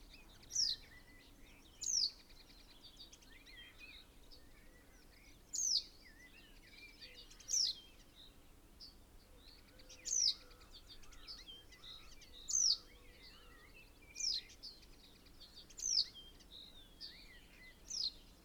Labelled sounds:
Western Yellow Wagtail (Motacilla flava)